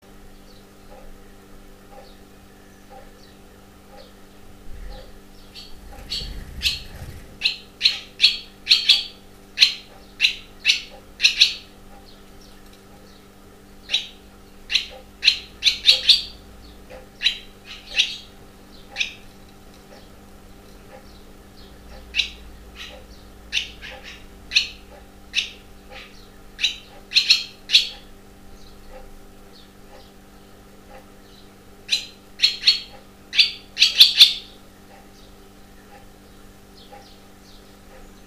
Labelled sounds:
Barn Swallow (Hirundo rustica)
- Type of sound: call, flight call, song
- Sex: female, male
- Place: chiclana, cádiz, andalucía, Spain
- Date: 2017-03-20